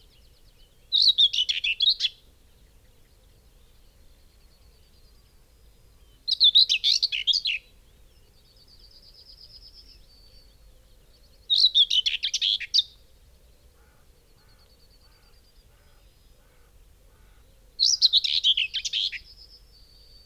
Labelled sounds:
Common Whitethroat (Curruca communis)